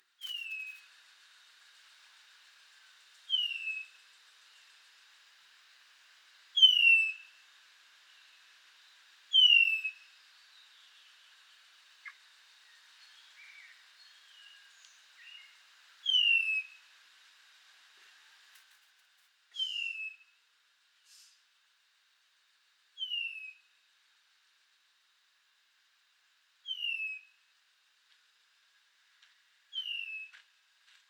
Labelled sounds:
Rufous-backed Thrush (Turdus rufopalliatus)
- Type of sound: call
- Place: Jungapeo de Juárez, Jungapeo, Michoacán, Mexico
- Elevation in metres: 1400
- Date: 2022-03-10 06:30